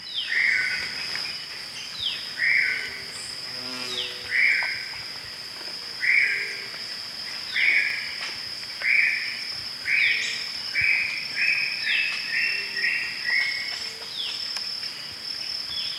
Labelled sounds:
Brown Tinamou (Crypturellus obsoletus)
- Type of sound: song
- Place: Finca Monteverde at Olinda II, Merida, Venezuela
- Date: 2000-07-26 09:00
- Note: ID certainty 100%. (Archiv. tape 113 side A track 3 seq. A)